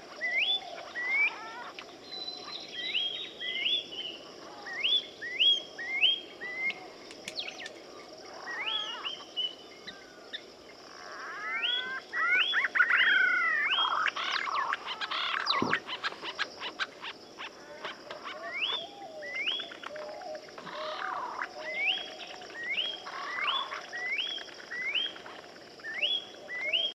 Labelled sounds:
Orange-breasted Green Pigeon (Treron bicinctus)